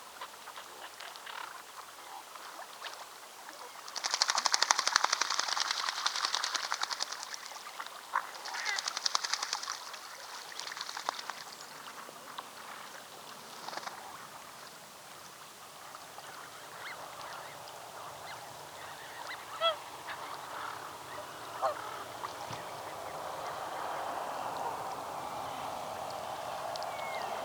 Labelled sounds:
Greater Scaup (Aythya marila)
- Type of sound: call
- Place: Northeastern Region, Iceland
- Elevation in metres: 280
- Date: 2018-07-30 12:00